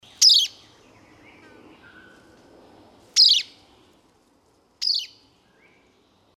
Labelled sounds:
Black-capped Foliage-gleaner (Philydor atricapillus)
- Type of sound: call
- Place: Serra da Cantareira, Guarulhos, Sao Paulo state, Brazil
- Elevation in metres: 930
- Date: 2000-10-21 09:35
- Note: Montane forest. This is Call C in our DVD-ROM 'Birds of Brazil'